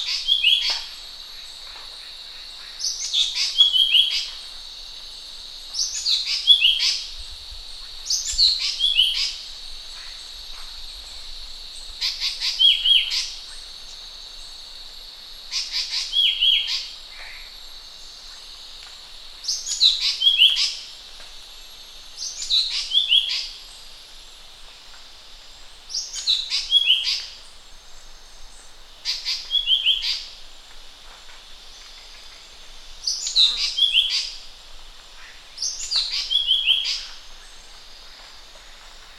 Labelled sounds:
Balicassiao (Dicrurus balicassius)
- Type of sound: song